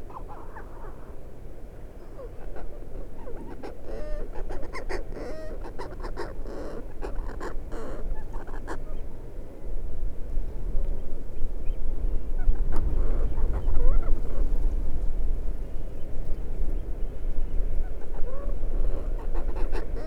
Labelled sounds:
Manx Shearwater (Puffinus puffinus)